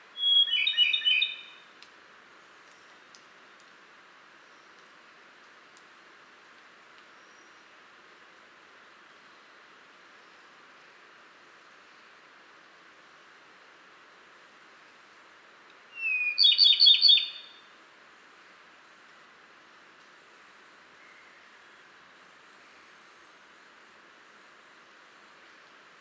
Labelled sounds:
Ryukyu Robin (Larvivora komadori)
- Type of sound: song